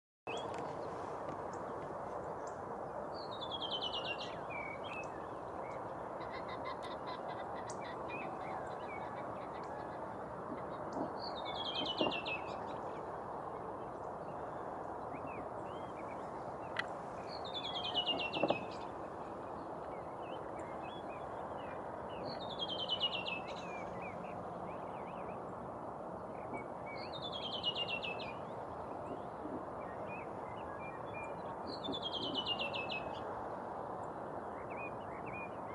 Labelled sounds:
Redwing (Turdus iliacus)
- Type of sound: song
- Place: Stehelčeves, Kladno District, Central Bohemian Region, Czech Republic
- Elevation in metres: 360
- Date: 2022-03-28 07:00
- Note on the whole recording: Bird singing on migration